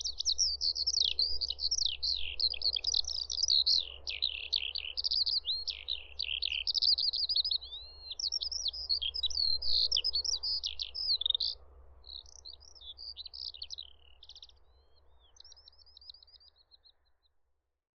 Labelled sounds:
Eurasian Skylark (Alauda arvensis)
- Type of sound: song